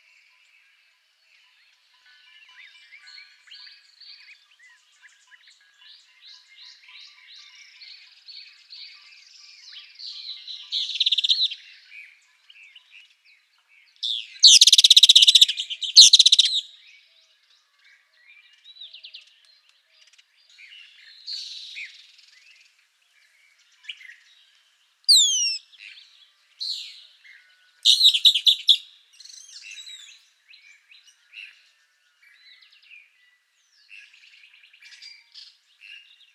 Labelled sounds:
Thick-billed Kingbird (Tyrannus crassirostris)
- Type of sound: call